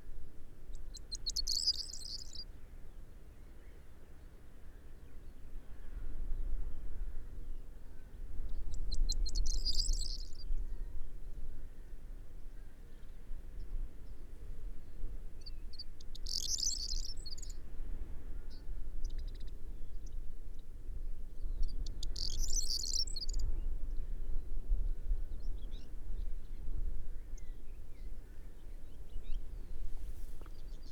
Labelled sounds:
Corn Bunting (Emberiza calandra)
- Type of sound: song